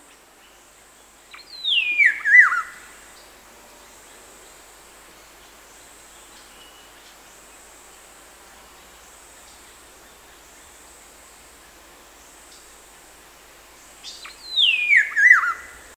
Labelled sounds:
Maroon Oriole (Oriolus traillii)
- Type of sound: song